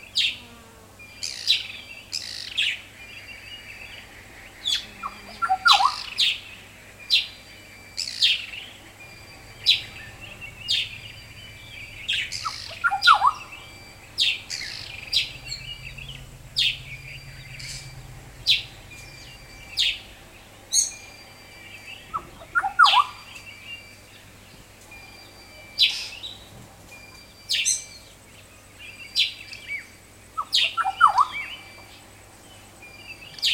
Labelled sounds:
Black-headed Oriole (Oriolus larvatus)
- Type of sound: song